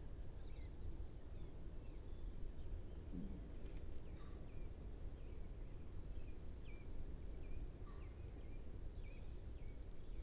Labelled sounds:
Common Blackbird (Turdus merula)
- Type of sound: call